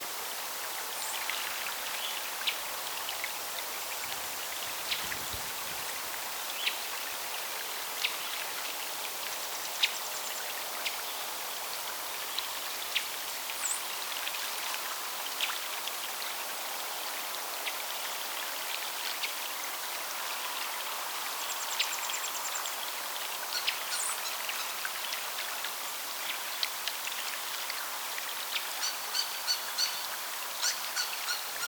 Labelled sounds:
Hepatic Tanager (Piranga hepatica)
- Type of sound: call
- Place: Santa Gertrudis Lane, Santa Cruz County, Arizona, United States
- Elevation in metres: 1000
- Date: 2018-02-28 17:07